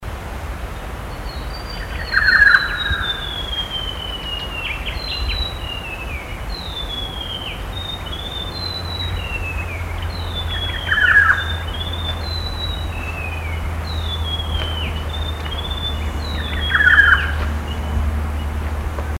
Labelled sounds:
White-throated Gerygone (Gerygone olivacea)
- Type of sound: song
- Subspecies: olivacea
- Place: Queensland: Brisbane Forest Park, ca. 20 km W Brisbane, Australia
- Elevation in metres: 130
- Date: 2006-11-17 09:42
- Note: Tape ref. A 54-56